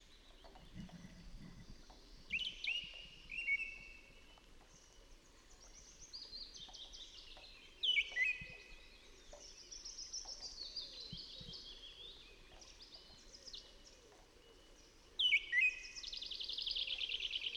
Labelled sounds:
Mistle Thrush (Turdus viscivorus)
- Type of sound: song
- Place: Ale Municipality, Västra Götalands län, Sweden
- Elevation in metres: 80
- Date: 2019-04-28 08:00